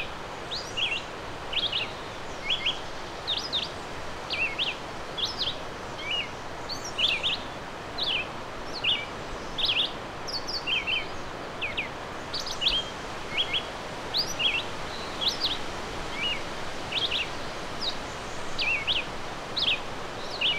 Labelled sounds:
Red-eyed Vireo (Vireo olivaceus)
- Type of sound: song